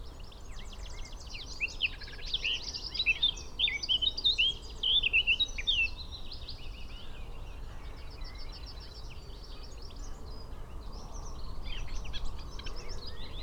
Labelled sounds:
Eurasian Blackcap (Sylvia atricapilla)
- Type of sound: song